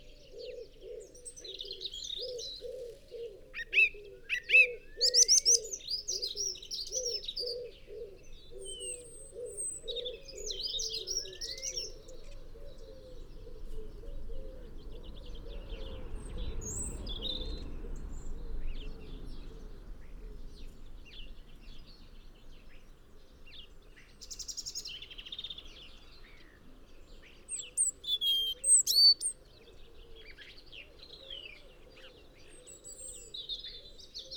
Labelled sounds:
Song Thrush (Turdus philomelos)
- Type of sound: song